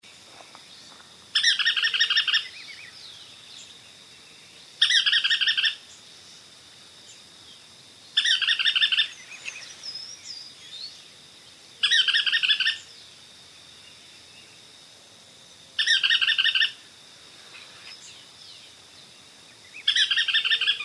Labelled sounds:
White-eyed Foliage-gleaner (Automolus leucophthalmus)
- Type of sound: song
- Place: Rio Camanducaia, Amparo, São Paulo, Brazil
- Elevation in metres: 750
- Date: 2014-12-17 06:00